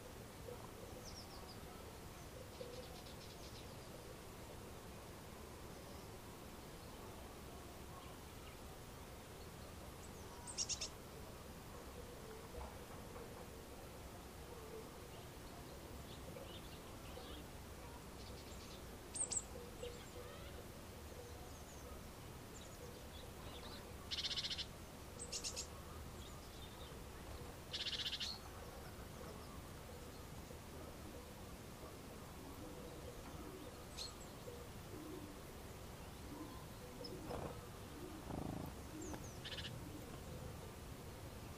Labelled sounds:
Great Tit (Parus major)
- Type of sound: call